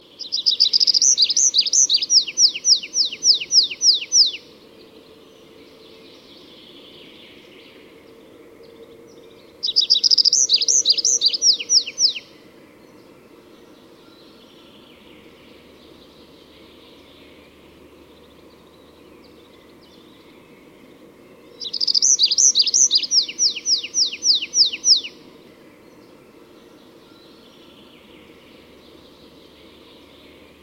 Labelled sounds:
Tree Pipit (Anthus trivialis)
- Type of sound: song
- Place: Petäjävesi, Piesalankylä, Central Finland, Finland
- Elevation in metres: 120
- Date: 2007-05-09 06:30